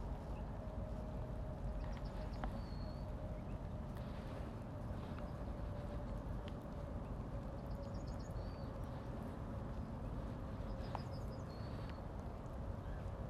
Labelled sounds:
Yellowhammer (Emberiza citrinella)
- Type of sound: song
- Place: Mykolaiv, Mykolaivs'kyi district, L'vivs'ka oblast, Ukraine
- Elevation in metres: 280
- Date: 2023-02-19 09:30